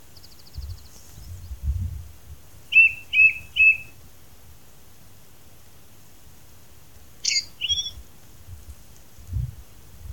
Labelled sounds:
Ring Ouzel (Turdus torquatus)
- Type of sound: song
- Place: Kexwith Moor, United Kingdom
- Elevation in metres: 400
- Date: 2022-05-31 10:58